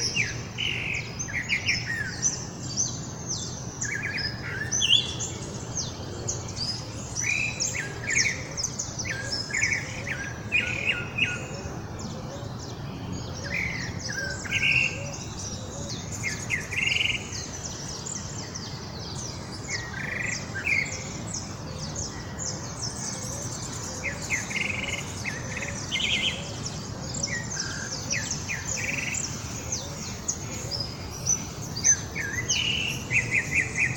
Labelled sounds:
Tropical Mockingbird (Mimus gilvus)
- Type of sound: song